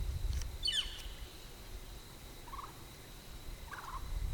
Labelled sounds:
Northern Flicker (Colaptes auratus)
- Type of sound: call
- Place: Hunter Canyon, Cochise County, Arizona, United States
- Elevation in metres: 1900
- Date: 2015-09-05 19:00